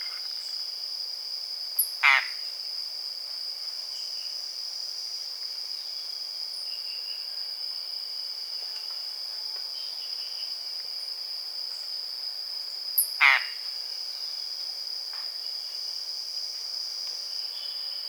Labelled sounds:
Golden-winged Manakin (Masius chrysopterus)
- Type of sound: call
- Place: RNA Arrierito Anqioqueño, Anorí, Antioquia, Colombia
- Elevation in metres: 1600
- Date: 2020-03-10 07:00